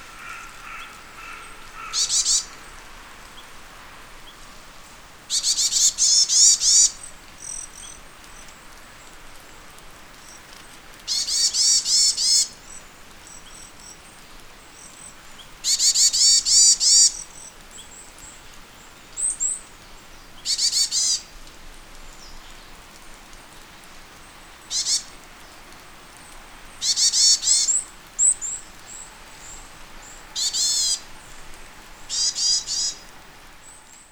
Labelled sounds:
Varied Tit (Sittiparus varius)
- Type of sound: call